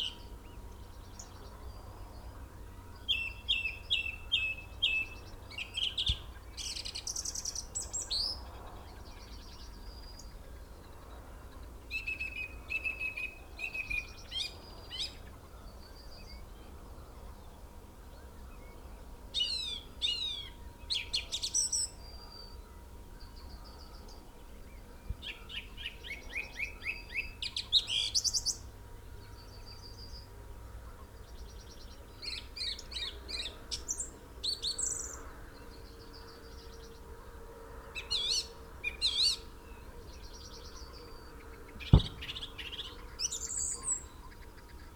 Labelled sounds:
Song Thrush (Turdus philomelos)
- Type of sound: song